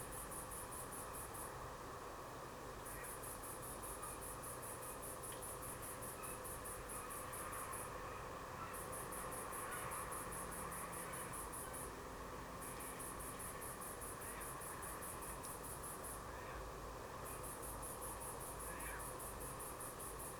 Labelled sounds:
Caspian Tern (Hydroprogne caspia)
- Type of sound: nocturnal flight call